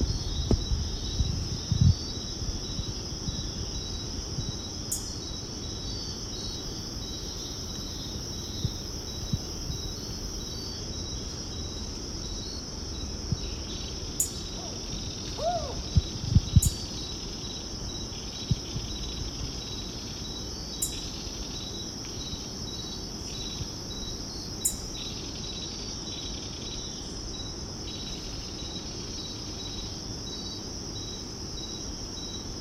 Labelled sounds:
Black-and-white Owl (Strix nigrolineata)
- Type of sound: song